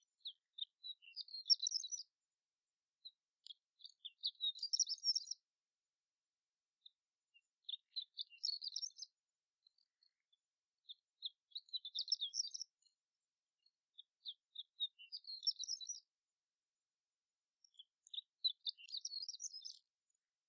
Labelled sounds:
Horned Lark (Eremophila alpestris)
- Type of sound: song